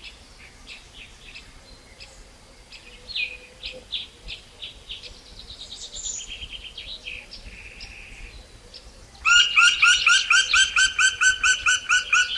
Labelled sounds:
Black Woodpecker (Dryocopus martius)
- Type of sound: song